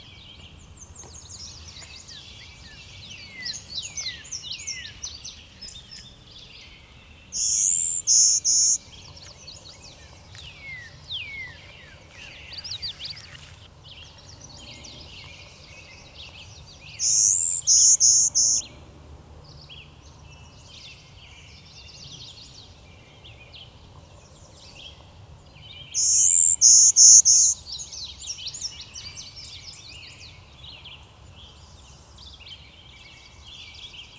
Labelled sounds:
Golden-winged Warbler (Vermivora chrysoptera)
- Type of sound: song